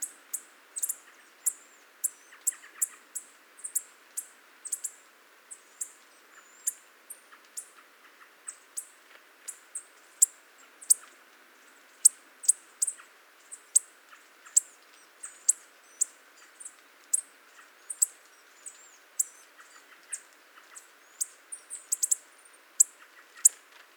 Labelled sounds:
Pardusco (Nephelornis oneilli)
- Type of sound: call